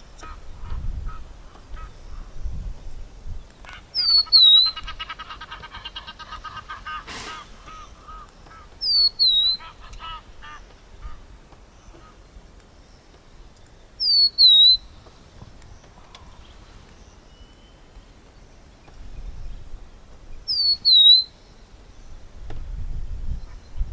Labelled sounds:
Rufous-naped Lark (Mirafra africana)
- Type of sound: call